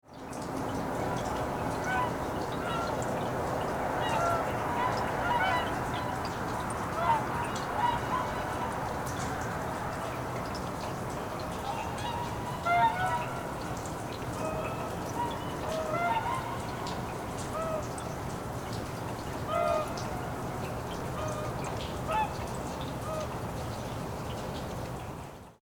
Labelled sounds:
Whooper Swan (Cygnus cygnus)
- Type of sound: flight call, nocturnal flight call
- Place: Helsinki, Helsinki, Uusimaa, Finland
- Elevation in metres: 40
- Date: 2018-10-26 04:12